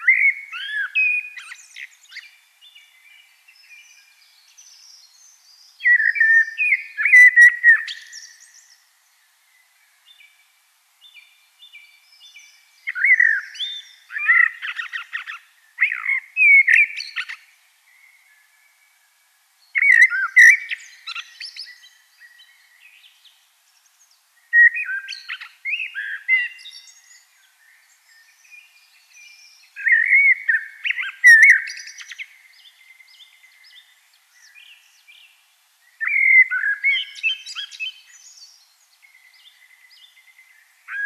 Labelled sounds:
Common Blackbird (Turdus merula)
- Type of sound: song